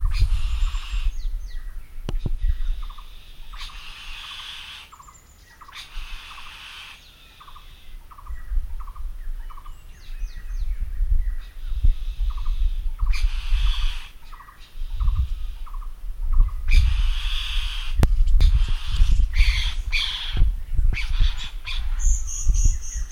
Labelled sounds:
Mountain Bamboo Partridge (Bambusicola fytchii)
- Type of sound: alarm call, flight call
- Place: Khonoma Village, Nagaland, India
- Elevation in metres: 1750
- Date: 2015-01-06 08:30
- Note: Flock of 3